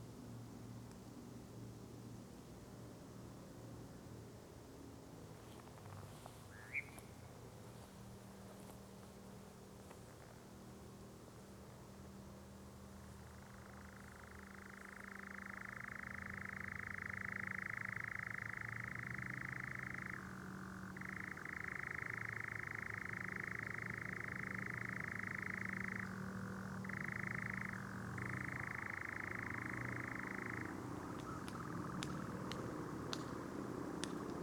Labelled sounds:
European Nightjar (Caprimulgus europaeus)